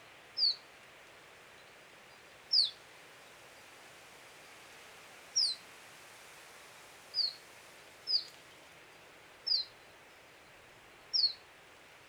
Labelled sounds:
Iberian Chiffchaff (Phylloscopus ibericus)
- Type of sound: call